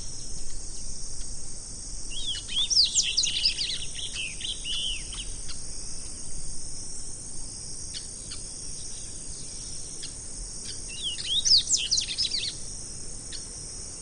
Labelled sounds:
Double-collared Seedeater (Sporophila caerulescens)
- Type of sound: song